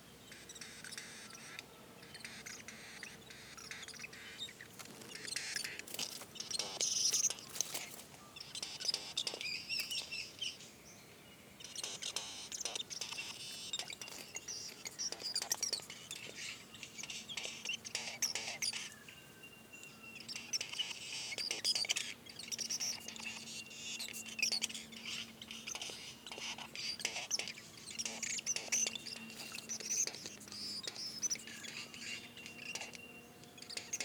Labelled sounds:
Regent Bowerbird (Sericulus chrysocephalus)